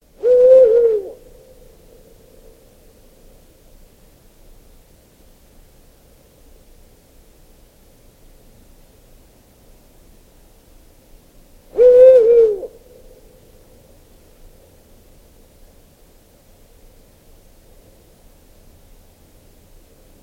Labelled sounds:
Eurasian Eagle-Owl (Bubo bubo)
- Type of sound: song
- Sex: female
- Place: Hankasalmi, Central Finland, Finland
- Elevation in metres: 110
- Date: 2011-03-13 07:00